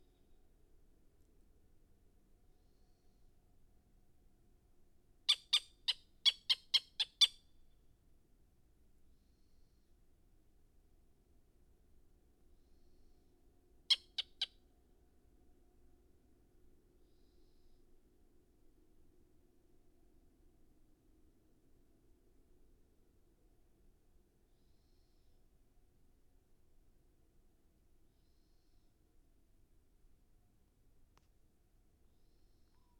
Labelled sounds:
Little Owl (Athene noctua)
- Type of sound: call
- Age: juvenile
- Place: Ryedale District (near Helperthorpe), North Yorkshire, England, United Kingdom
- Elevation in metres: 70
- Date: 2017-07-17 23:04
- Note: Little owl call ... adult ... not filtered ... parabolic ... background noise